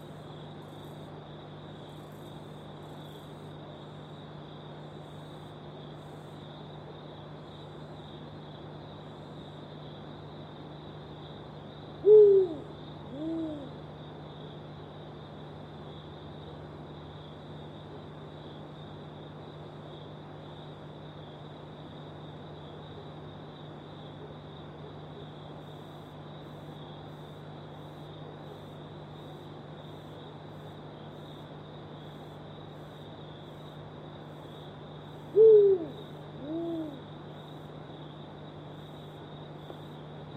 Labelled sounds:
Spotted Eagle-Owl (Bubo africanus)
- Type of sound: call